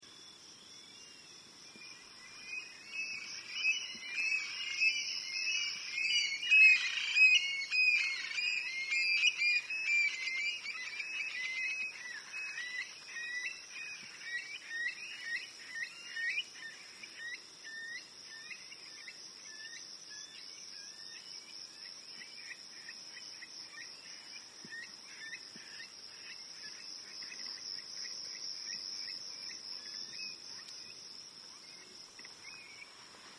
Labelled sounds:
Eurasian Stone-curlew (Burhinus oedicnemus)
- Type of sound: call
- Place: Segrià (near Aspa), Lleida, Catalunya, Spain
- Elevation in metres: 260
- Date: 2022-08-15 21:30